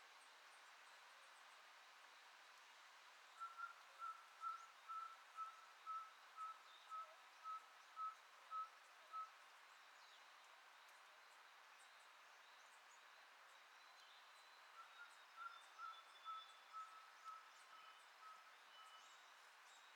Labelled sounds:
Subtropical Pygmy Owl (Glaucidium parkeri)
- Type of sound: song